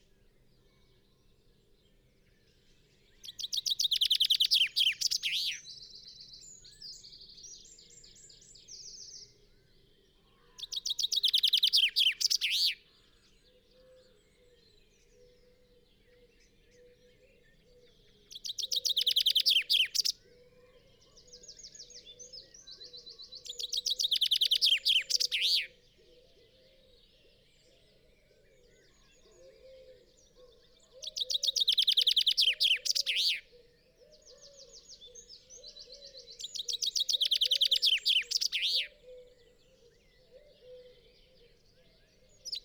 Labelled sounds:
Eurasian Blue Tit (Cyanistes caeruleus)
- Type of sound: song